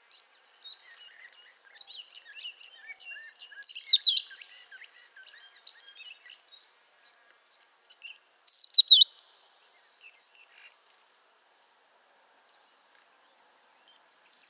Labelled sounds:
Verdin (Auriparus flaviceps)
- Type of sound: song